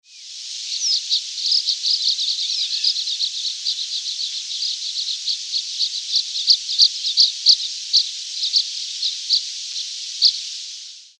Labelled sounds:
Chilean Swallow (Tachycineta leucopyga)
- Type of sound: song
- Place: Paso Icalma, Alumine, Neuquen, Argentina
- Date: 2005-01-21